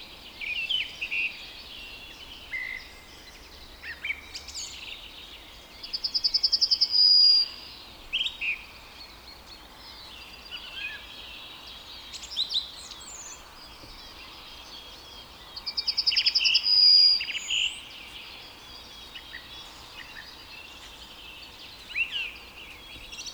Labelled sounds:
Yellowhammer (Emberiza citrinella)
- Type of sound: song